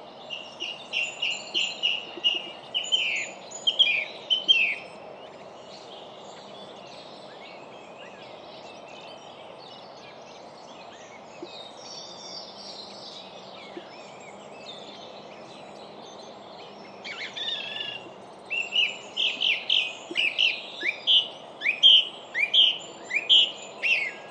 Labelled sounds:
Song Thrush (Turdus philomelos)
- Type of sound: song